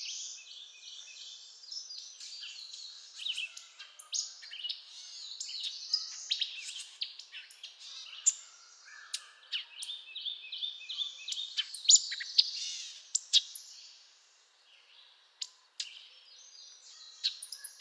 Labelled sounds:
White-eyed Vireo (Vireo griseus)
- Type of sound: song